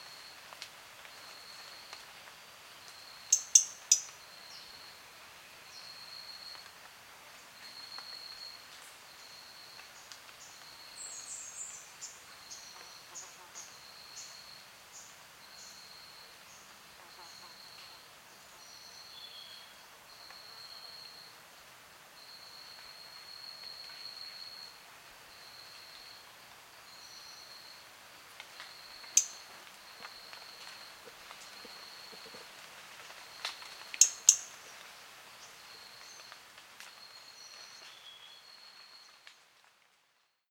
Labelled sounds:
Hainan Blue Flycatcher (Cyornis hainanus)